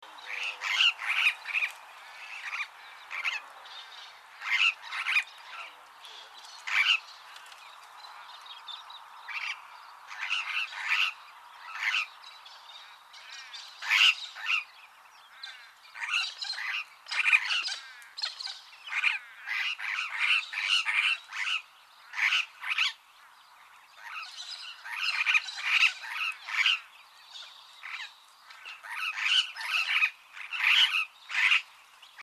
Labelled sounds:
Superb Parrot (Polytelis swainsonii)
- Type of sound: call
- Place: Gulpa Island State Forest, NSW, Australia
- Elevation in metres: 100
- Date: 2009-11-02